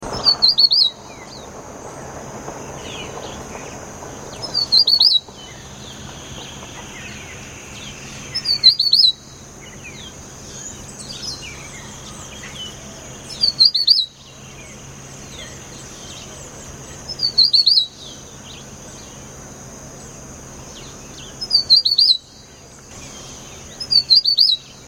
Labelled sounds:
Isthmian Wren (Cantorchilus elutus)
- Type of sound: call
- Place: Ammo Dump Ponds, Panama
- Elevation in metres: 80
- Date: 2008-03-02 07:00